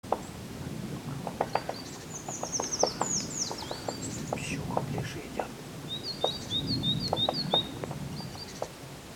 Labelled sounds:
Eurasian Treecreeper (Certhia familiaris)
- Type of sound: song
- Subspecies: familiaris
- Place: Zvenigovsky District, Mari El Republic, Russian Federation
- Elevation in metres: 70
- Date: 2015-03-15 08:30